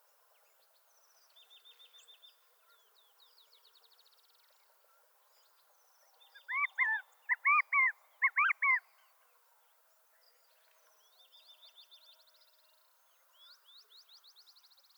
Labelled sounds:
California Quail (Callipepla californica)
- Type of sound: song